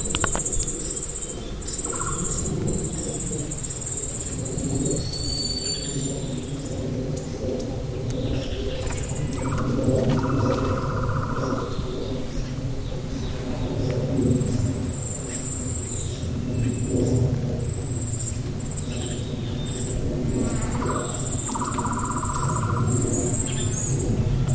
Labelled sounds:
White-bellied Fantail (Rhipidura euryura)
- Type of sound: call
- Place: Mt Ijen East Java, Indonesia
- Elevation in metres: 1700
- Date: 2016-09-02 12:30
- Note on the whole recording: call at 25 seconds